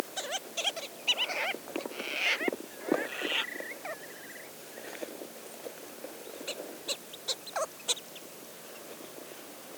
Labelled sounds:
Gull-billed Tern (Gelochelidon nilotica)
- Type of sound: alarm call, call, flight call
- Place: Paredones, Ahome, Sinaloa, Mexico
- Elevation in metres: 0
- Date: 2020-03-15 08:30
- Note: Micrófono parabólico MA1Len 13 en Tascam DR-40xx